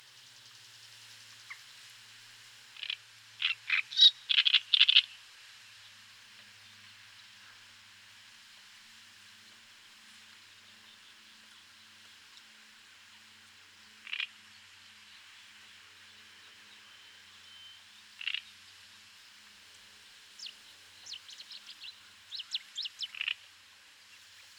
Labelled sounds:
Great Reed Warbler (Acrocephalus arundinaceus)
- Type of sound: song
- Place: Lattes, Hérault, Occitanie, France
- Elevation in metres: 0
- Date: 2019-05-16 12:34